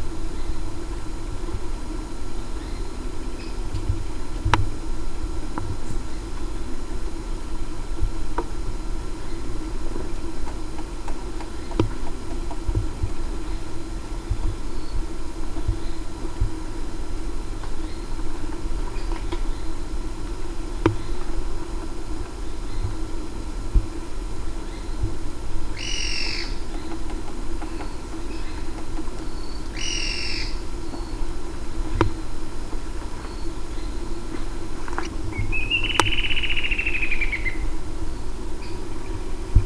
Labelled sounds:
'Inambari-Tambopata' Antwren (Herpsilochmus sp)
- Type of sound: song